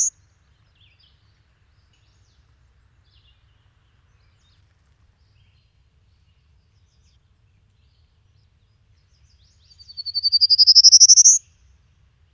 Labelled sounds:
Prairie Warbler (Setophaga discolor)
- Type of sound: song